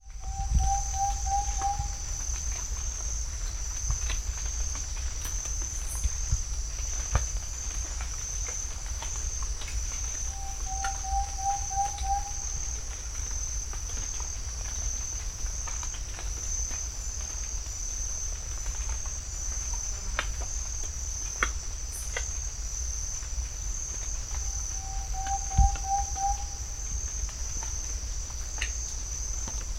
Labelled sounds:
Thrush-like Antpitta (Myrmothera campanisona)
- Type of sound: song
- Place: Ramal Pau de Rosa, Manaus, Amazonas, Brazil
- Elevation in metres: 90
- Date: 2016-10-30 10:30
- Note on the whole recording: Slight rain drips on leaves. Dense undergrowth of the secondary forest